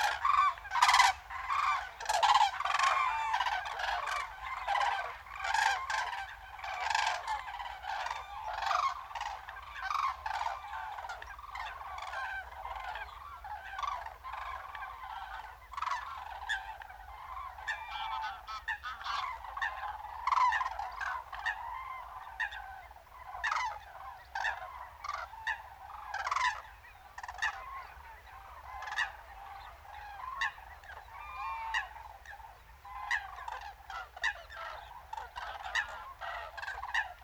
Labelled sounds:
Common Crane (Grus grus)
- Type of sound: flight call